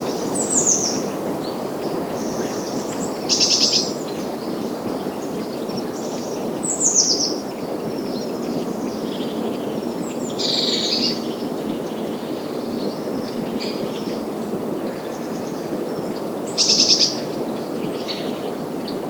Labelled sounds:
Eurasian Blue Tit (Cyanistes caeruleus)
- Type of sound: alarm call, call
- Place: Augsburg - Siebentischwald - Mondschein Geräumt, Germany
- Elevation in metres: 500
- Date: 2012-09-08
- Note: In a mixed forest with high rate of bushes